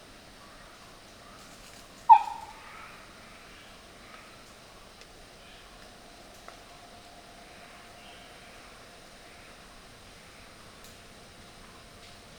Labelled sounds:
Metaphrynella pollicaris
- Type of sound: advertisement call